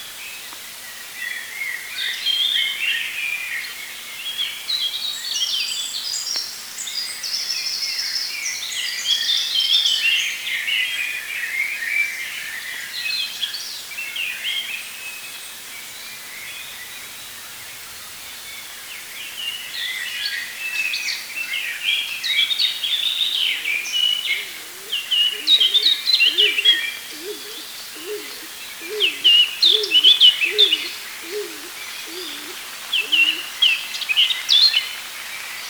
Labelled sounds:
Stock Dove (Columba oenas)
- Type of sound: song